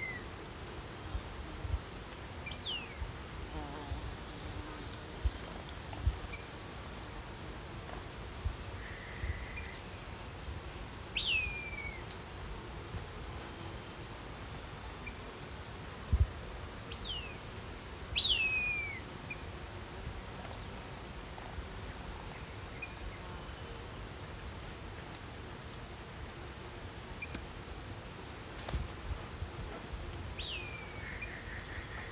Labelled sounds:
Santa Marta Mountain Tanager (Anisognathus melanogenys)
- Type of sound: call